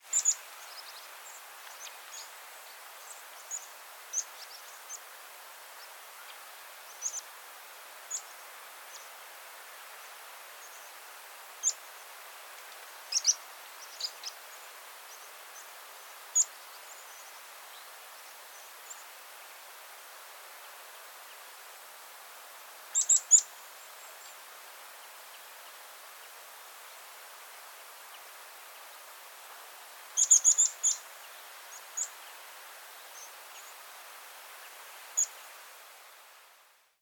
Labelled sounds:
Meadow Pipit (Anthus pratensis)
- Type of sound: call, flight call
- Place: Kallvik, Helsinki, Uusimaa, Finland
- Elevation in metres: 0
- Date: 2020-10-01 10:30